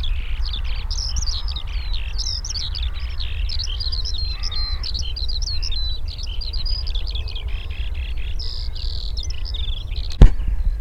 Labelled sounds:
Eurasian Skylark (Alauda arvensis)
- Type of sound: song